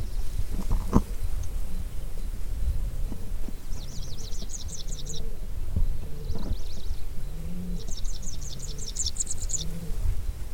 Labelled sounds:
Greater Yellow Finch (Sicalis auriventris)
- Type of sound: song